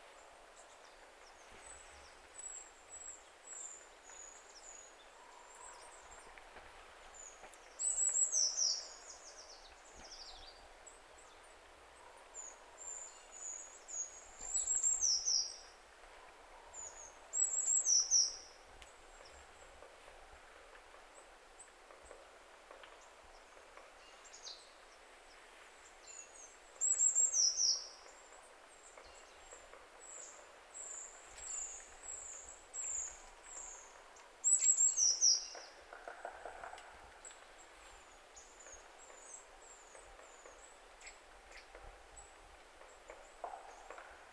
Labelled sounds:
Eurasian Blue Tit (Cyanistes caeruleus)
- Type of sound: call